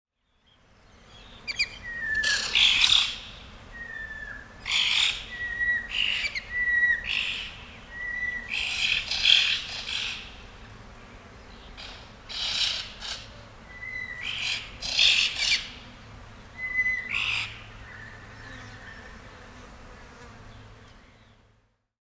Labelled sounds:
White-winged Chough (Corcorax melanorhamphos)
- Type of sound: call
- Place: Bimbi, New South Wales, Australia
- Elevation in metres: 480
- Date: 2021-10-09 10:00